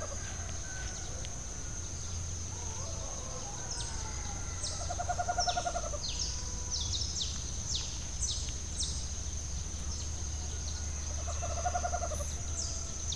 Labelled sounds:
Tropical Screech Owl (Megascops choliba)
- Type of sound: song